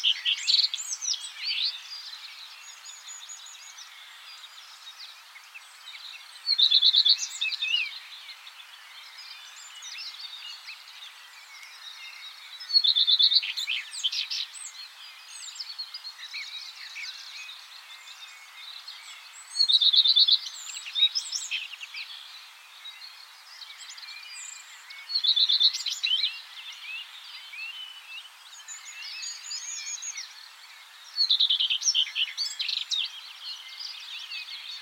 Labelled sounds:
Common Redstart (Phoenicurus phoenicurus)
- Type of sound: song